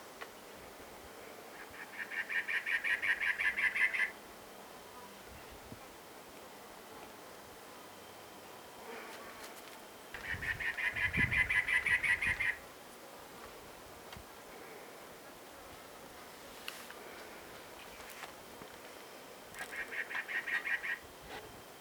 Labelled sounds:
Cactus Wren (Campylorhynchus brunneicapillus)
- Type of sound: song
- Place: Tucson, Pima County, Arizona, United States
- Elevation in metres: 800
- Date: 2016-04-09 11:30
- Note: High pass filter, nothing more. Spacing between vocalizations preserved. He was probably sitting on an Ocotillo (Fouquieria splendens). These are currently in bloom, and are the tallest plants in the immediate area where I heard him. I saw him fly off, but did not identify field marks